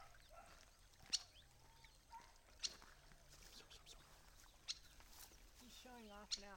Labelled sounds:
Sirkeer Malkoha (Taccocua leschenaultii)
- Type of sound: call
- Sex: male
- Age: adult
- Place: Kaladungi, Nainital, Uttarakhand, India
- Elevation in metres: 400
- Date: 2020-03-15 15:15